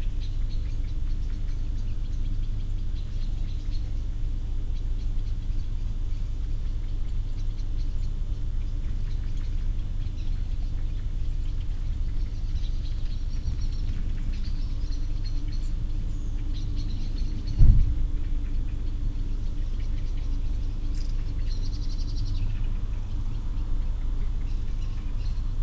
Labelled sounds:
Common Blackbird (Turdus merula)